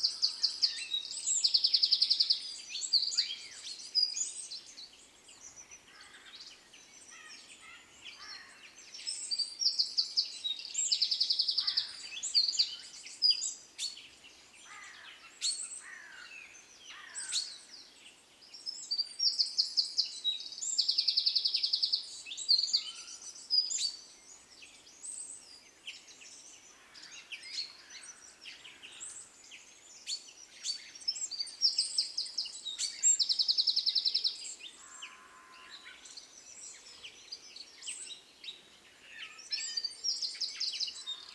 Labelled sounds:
Eurasian Wren (Troglodytes troglodytes)
- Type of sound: song